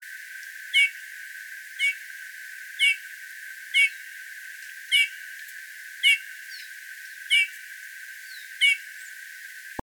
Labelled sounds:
Eurasian Bullfinch (Pyrrhula pyrrhula)
- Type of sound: call, trumpet
- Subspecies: pyrrhula
- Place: Cheboksary, gorod Cheboksary, Республика Чувашская - Чувашия, Russian Federation
- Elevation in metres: 190
- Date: 2014-11-20 10:30